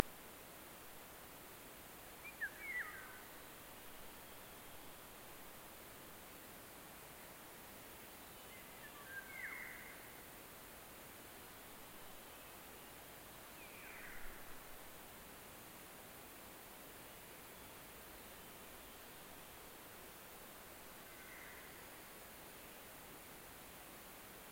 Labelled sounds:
Eurasian Golden Oriole (Oriolus oriolus)
- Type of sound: song
- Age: adult
- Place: Dubrava, Brescki rajon, Brest Region, Belarus
- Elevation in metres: 160
- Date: 2021-07-16 07:25